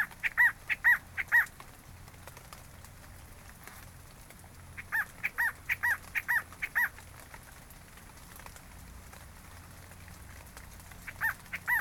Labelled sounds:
Rio Branco Antbird (Cercomacra carbonaria)
- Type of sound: song